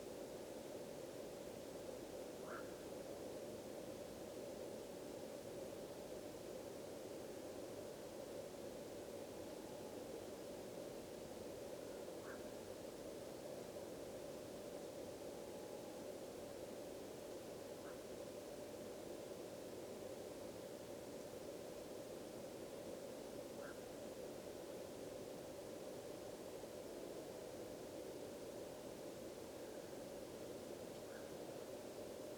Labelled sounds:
Black-crowned Night Heron (Nycticorax nycticorax)
- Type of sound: nocturnal flight call